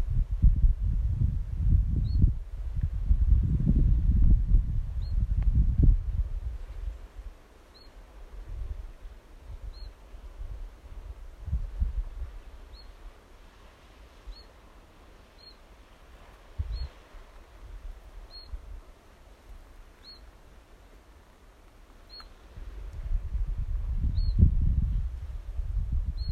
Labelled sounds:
Common Chiffchaff (Phylloscopus collybita)
- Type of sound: call